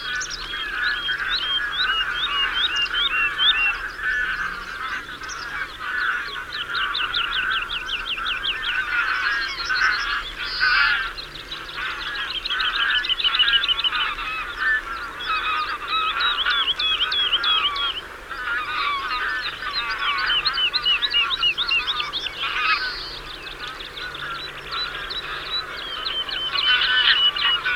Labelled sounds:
Woodlark (Lullula arborea)
- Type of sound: song